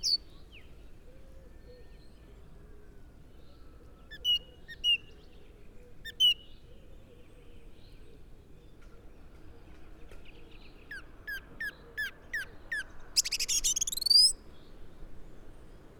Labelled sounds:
Song Thrush (Turdus philomelos)